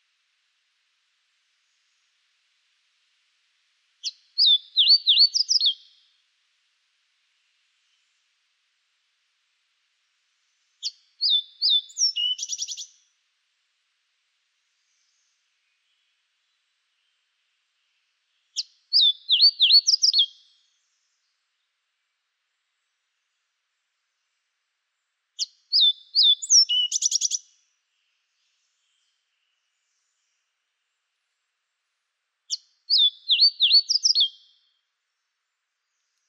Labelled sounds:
Sooty Fox Sparrow (Passerella unalaschcensis)